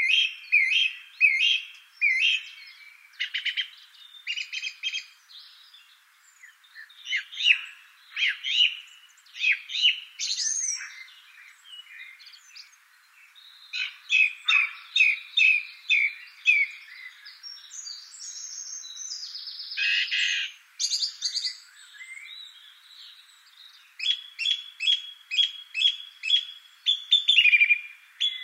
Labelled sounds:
Song Thrush (Turdus philomelos)
- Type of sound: song